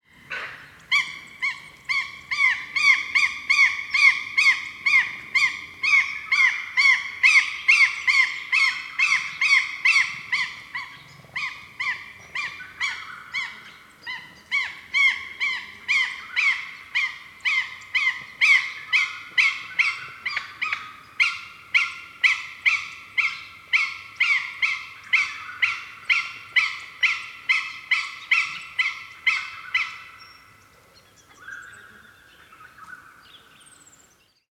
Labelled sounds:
Noisy Friarbird (Philemon corniculatus)
- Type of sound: call
- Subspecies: monachus
- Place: The Pilliga, New South Wales, Australia
- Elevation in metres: 320
- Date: 2020-06-27 17:00